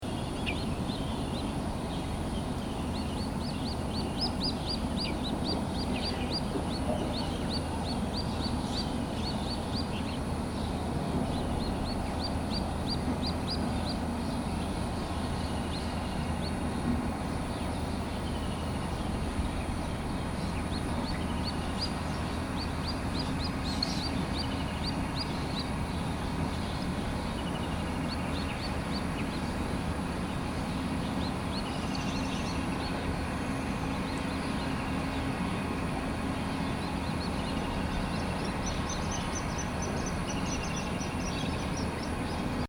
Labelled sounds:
Little Grebe (Tachybaptus ruficollis)
- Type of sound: begging call
- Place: Lorong Halus Wetlands, Singapore
- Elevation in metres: 10
- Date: 2016-10-30 12:30
- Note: Call of juvenile Little Grebe begging for food from its parent